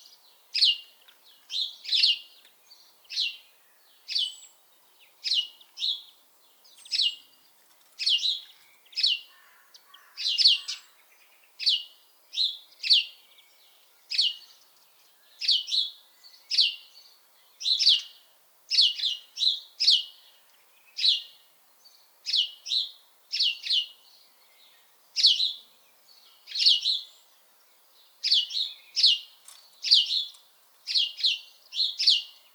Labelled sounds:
House Sparrow (Passer domesticus)
- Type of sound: song